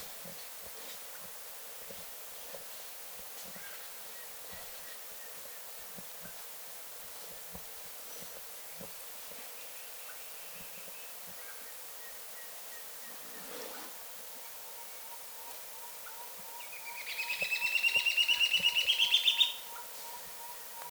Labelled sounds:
Rufous Gnateater (Conopophaga lineata)
- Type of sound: song